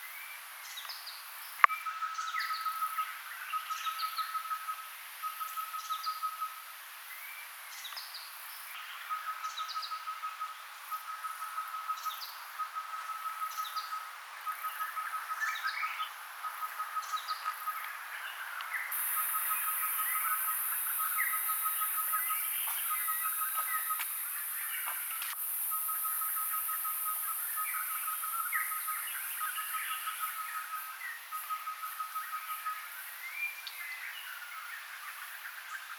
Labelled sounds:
Yellow-throated Tinkerbird (Pogoniulus subsulphureus)
- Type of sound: song
- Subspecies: flavimentum
- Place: Bujenje, Bulisa, Western Region, Uganda
- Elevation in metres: 800
- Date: 2018-07-30 10:00
- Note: Single individual about 10 meters high in the forest canopy of a medium sized tree. This individual is different from XC432507. It is about one kilometer further east along the trail